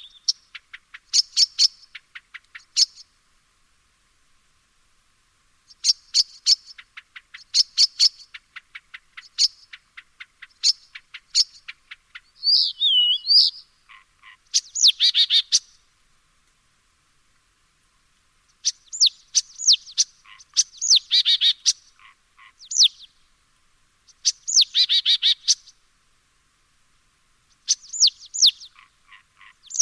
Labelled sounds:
Blyth's Reed Warbler (Acrocephalus dumetorum)
- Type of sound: song